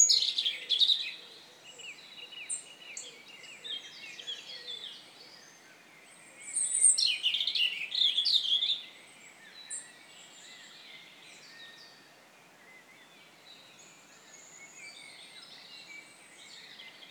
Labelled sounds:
European Robin (Erithacus rubecula)